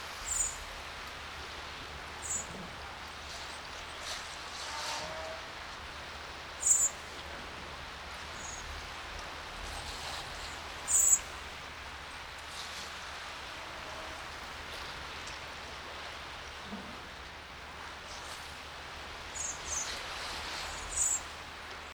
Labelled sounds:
Common Blackbird (Turdus merula)
- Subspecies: merula